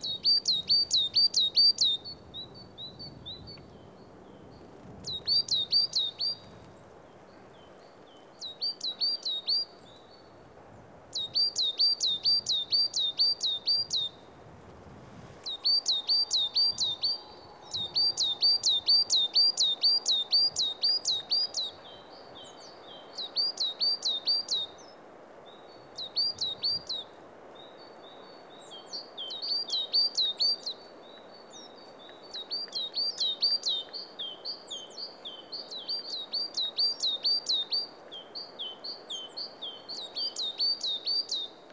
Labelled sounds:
Coal Tit (Periparus ater)
- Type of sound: song